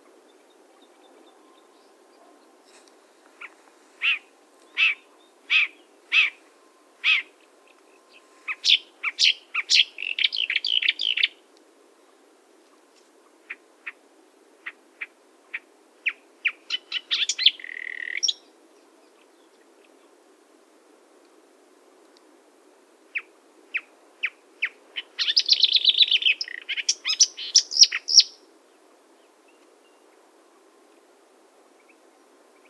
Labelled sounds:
Marsh Warbler (Acrocephalus palustris)
- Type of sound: song